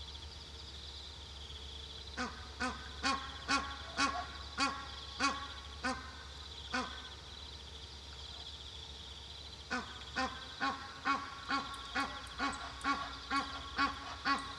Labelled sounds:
Egyptian Goose (Alopochen aegyptiaca)
- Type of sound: call